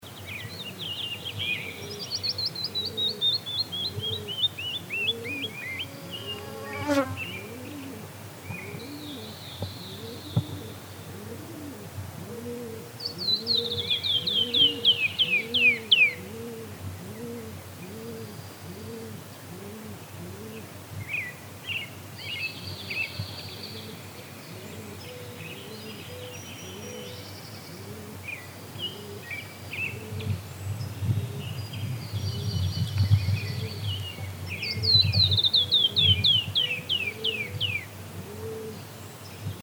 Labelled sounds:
Canyon Wren (Catherpes mexicanus)
- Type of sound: song
- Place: County Rd 76.8, Las Animas County, Colorado, United States
- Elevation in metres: 1500
- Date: 2013-05-28 09:22
- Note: Slight variant to the usual song, with extra trill inserted in the early part of the cascade. Noise below 100 Hz filtered, and signal amplified several dB. Bird quite a way up the hillside in the rimrock. Habitat is pinyon-juniper woodland in canyon country